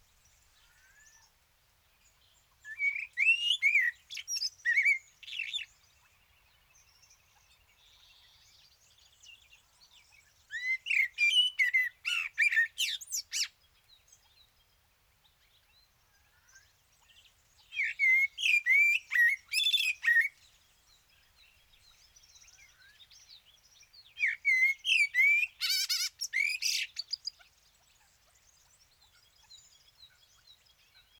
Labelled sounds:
Common Blackbird (Turdus merula)
- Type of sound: song